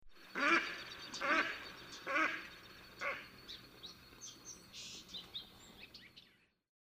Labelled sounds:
Mallard (Anas platyrhynchos)
- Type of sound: flight call
- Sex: female
- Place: Peña Blanca Lake, Arizona, United States
- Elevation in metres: 1200
- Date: 2017-12-27 07:54
- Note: three males and a female take flight, it sounds like female calls